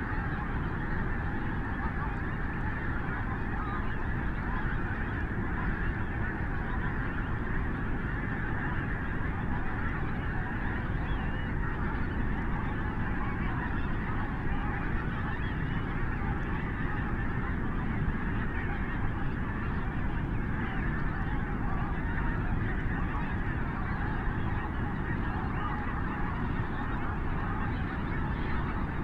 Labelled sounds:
Pink-footed Goose (Anser brachyrhynchus)